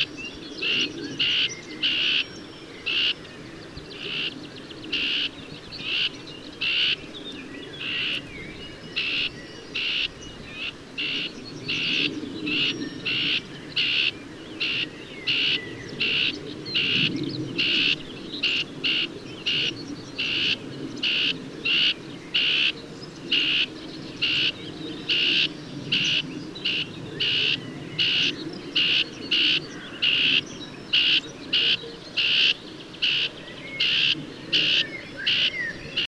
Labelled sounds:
Common Whitethroat (Curruca communis)
- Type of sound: call